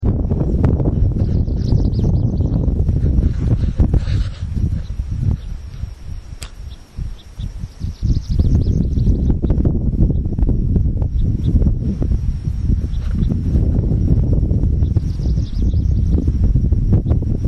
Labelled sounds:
Ochre-breasted Pipit (Anthus nattereri)
- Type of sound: song
- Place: Banhado do Maçarico, Rio Grande, Rio Grande do Sul, Brazil
- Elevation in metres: 14
- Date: 2013-01-11 19:30
- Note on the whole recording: Flight song. In tall-grass grassland adjacent to marsh. Two individuals singing, some 10-20 flying arround, many young